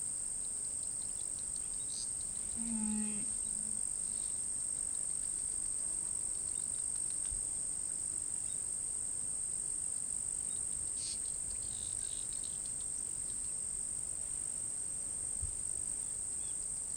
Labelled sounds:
Wren-like Rushbird (Phleocryptes melanops)
- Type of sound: call, song
- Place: Arroyo Barú, Colón Department, Entre Rios, Argentina
- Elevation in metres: 30
- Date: 2022-10-01 15:00